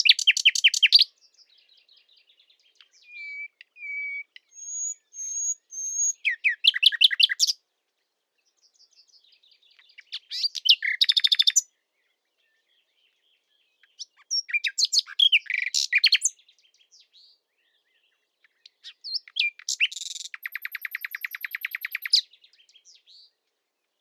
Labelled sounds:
Common Nightingale (Luscinia megarhynchos)
- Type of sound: song